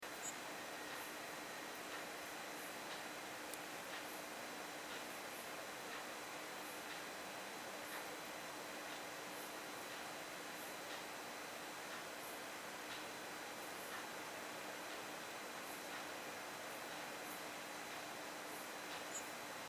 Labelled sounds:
European Robin (Erithacus rubecula)
- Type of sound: nocturnal flight call
- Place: Nantes, Loire-Atlantique, Pays de la Loire, France
- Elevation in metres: 40
- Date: 2020-08-28 02:30
- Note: Indeed, it is reminiscent of the Robin. Higher frequency (more acute) than the Spotted Flycatcher (by analyzing the sonogram)